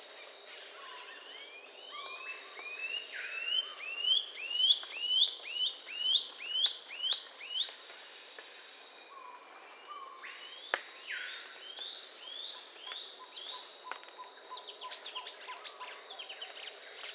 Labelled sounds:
Grey Antwren (Myrmotherula menetriesii)
- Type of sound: song
- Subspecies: omissa
- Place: Reserva Biologica do Gurupi, Brazil
- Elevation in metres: 190
- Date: 2013-07-14 07:30